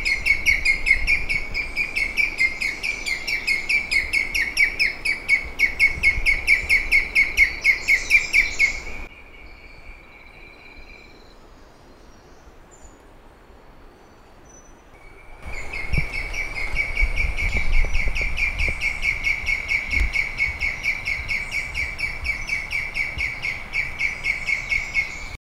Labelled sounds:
Madagascar Wood Rail (Mentocrex kioloides)
- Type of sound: call